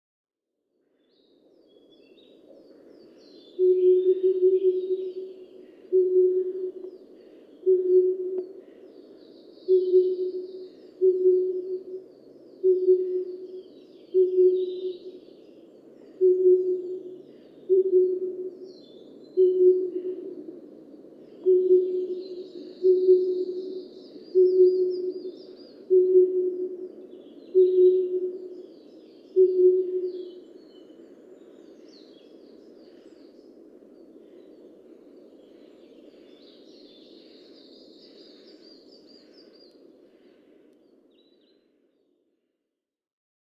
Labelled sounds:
Oriental Cuckoo (Cuculus optatus)
- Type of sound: call, song
- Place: Mount Fuji east side, Japan
- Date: 2015-05-20 5:30